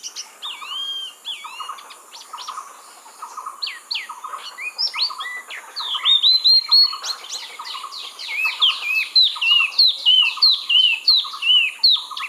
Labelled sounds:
Spot-throated Babbler (Pellorneum albiventre)
- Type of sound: song